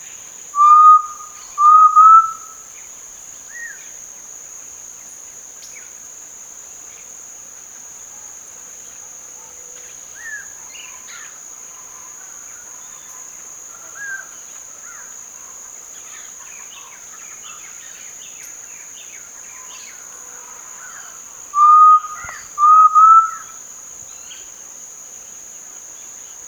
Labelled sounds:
Undulated Tinamou (Crypturellus undulatus)
- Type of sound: song